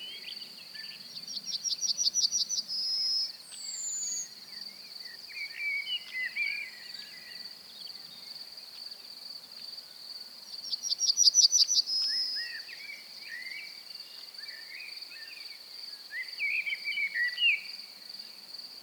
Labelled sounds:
Yellowhammer (Emberiza citrinella)
- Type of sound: song